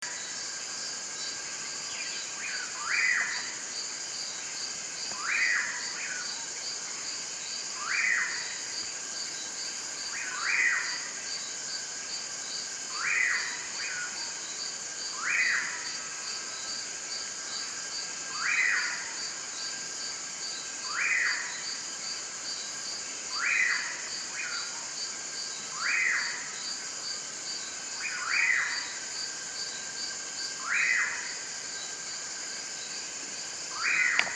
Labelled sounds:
Pauraque (Nyctidromus albicollis)
- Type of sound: song
- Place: Barão de Melgaço, RPPN SESC Pantanal, Brazil
- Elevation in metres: 130
- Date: 2012-10-30 23:30